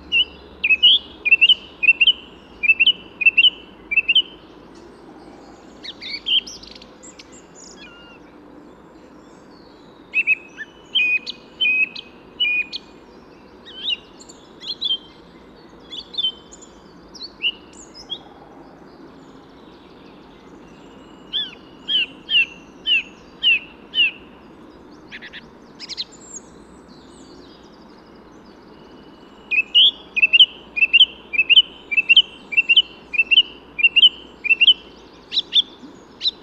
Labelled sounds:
Song Thrush (Turdus philomelos)
- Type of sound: song